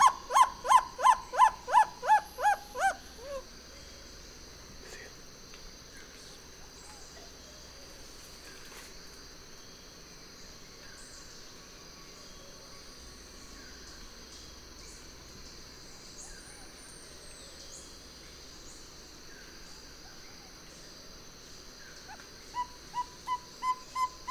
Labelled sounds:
Short-tailed Antthrush (Chamaeza campanisona)
- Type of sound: song